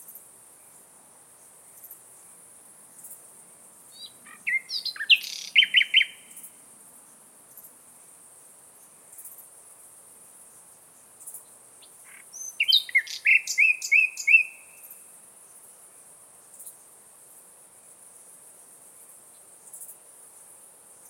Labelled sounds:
Common Nightingale (Luscinia megarhynchos)
- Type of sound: song